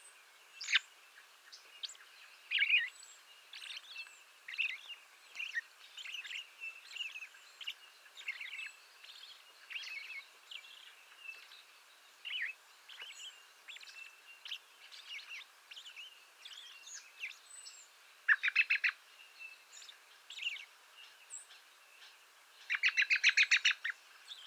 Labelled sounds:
American Robin (Turdus migratorius)